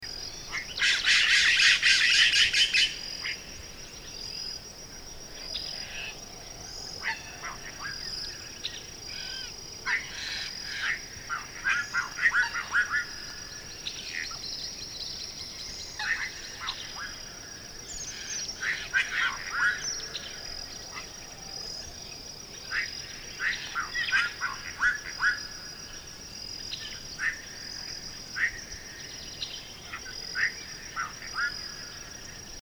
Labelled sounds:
Red-rumped Cacique (Cacicus haemorrhous)
- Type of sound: call, flight call, song
- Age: adult
- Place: Reserva Ecológica dos Petroleiros, Tinguá, Nova Iguaçu, RJ, Brazil
- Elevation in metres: 100
- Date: 2016-09-04 08:00
- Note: A small flock flying over and landing in the colonial nest